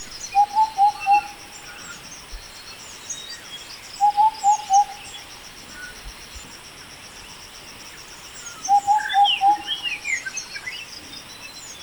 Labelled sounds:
White-browed Scimitar Babbler (Pomatorhinus schisticeps)
- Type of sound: song
- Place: Garbhanga F.V., Ri-Bhoi, Meghalaya, India
- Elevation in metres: 350
- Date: 2016-06-12 07:23
- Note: Used noise filtering